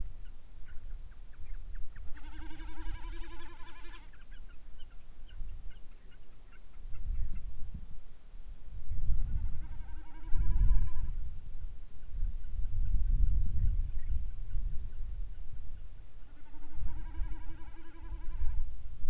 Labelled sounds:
Common Snipe (Gallinago gallinago)
- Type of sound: song
- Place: Pico Gaspar, Angra do Heroísmo, Azores, Portugal
- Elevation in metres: 550
- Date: 2022-05-07 20:05